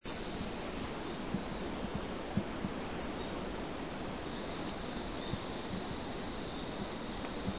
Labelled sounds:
Buff-banded Tyrannulet (Mecocerculus hellmayri)
- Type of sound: song
- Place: Siberia cloud forest, Bolivia
- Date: 2000-09-28